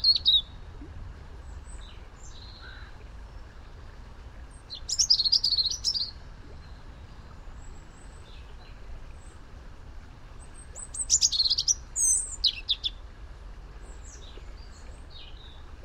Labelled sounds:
European Robin (Erithacus rubecula)
- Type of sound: song